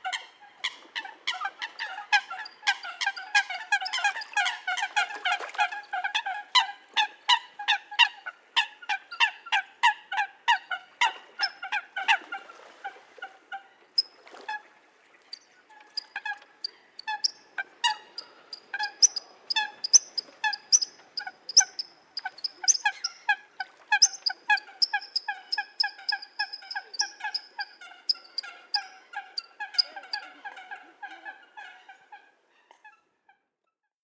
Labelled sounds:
Eurasian Coot (Fulica atra)
- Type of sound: call